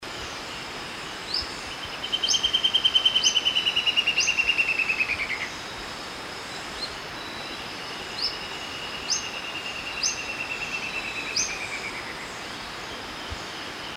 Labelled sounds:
White-browed Antbird (Myrmoborus leucophrys)
- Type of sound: song
- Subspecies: leucophrys
- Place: Zamora-Chinchipe: 'Cabañas Yankuam' 2 km S Las Orchideas, Nangaritza Valley, Ecuador
- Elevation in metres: 890
- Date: 2007-04-11 06:05
- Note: 2 birds. Clearing in humid forest